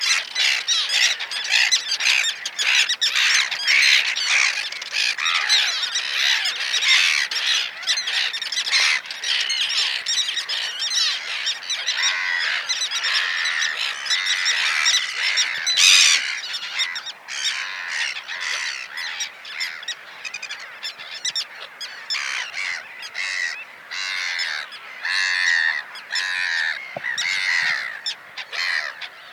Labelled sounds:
Black-headed Gull (Chroicocephalus ridibundus)
- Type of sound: call, flight call
- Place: Lansargues, Hérault, Occitanie, France
- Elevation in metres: 0
- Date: 2017-06-11 06:30